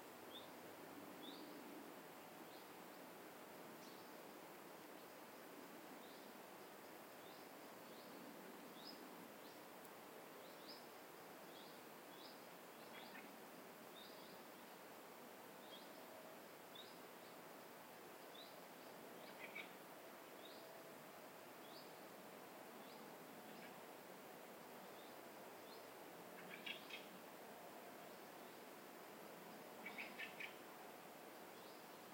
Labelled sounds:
Fieldfare (Turdus pilaris)